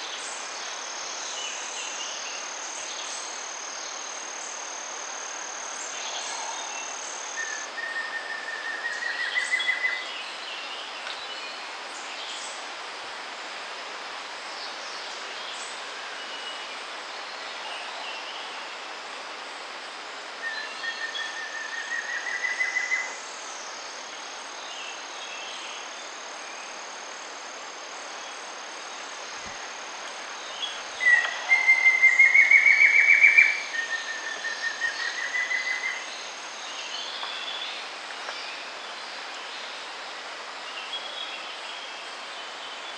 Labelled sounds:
Mayan Antthrush (Formicarius moniliger)
- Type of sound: song